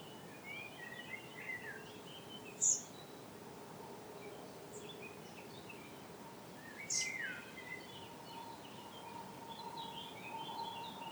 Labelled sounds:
Spotted Flycatcher (Muscicapa striata)